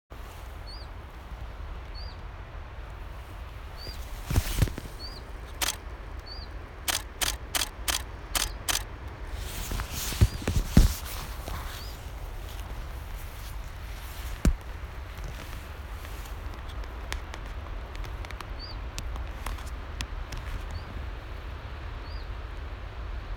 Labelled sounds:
Common Chiffchaff (Phylloscopus collybita)
- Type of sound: call
- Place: Megrundet Härnön, Sweden
- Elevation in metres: 0
- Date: 2019-11-22 10:30